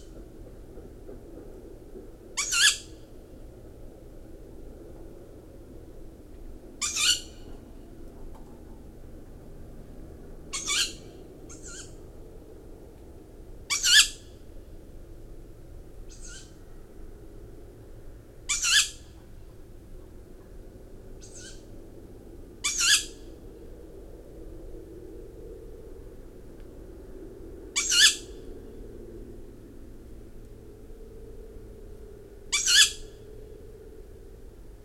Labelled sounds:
Tawny Owl (Strix aluco)
- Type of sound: begging call